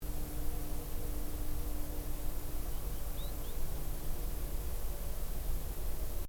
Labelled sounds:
American Goldfinch (Spinus tristis)
- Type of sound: song
- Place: Wood Buffalo (near Fort McMurray), Division No. 16, Alberta, Canada
- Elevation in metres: 260
- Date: 2016-06-24 23:30
- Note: Only sound in recording. Very familiar